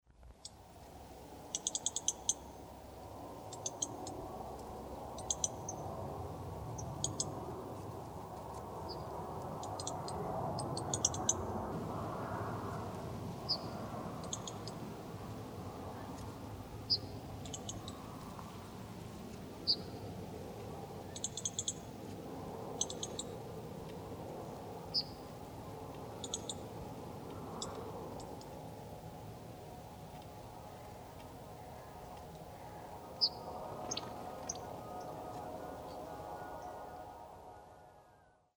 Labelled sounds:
Yellowhammer (Emberiza citrinella)
- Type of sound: call
- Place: Kalvebod Fallen, Capital Region of Denmark, Denmark
- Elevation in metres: 0
- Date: 2014-11-07 11:00
- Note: habitat: shrubs near a seashore